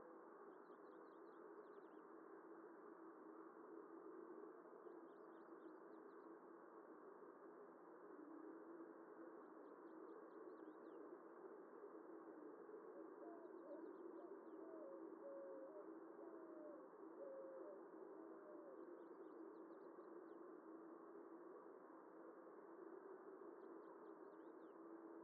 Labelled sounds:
Mourning Dove (Zenaida macroura)